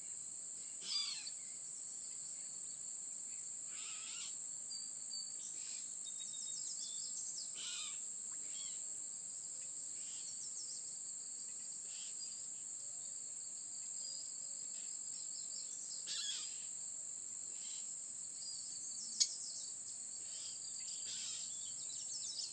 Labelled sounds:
Virginia Rail (Rallus limicola)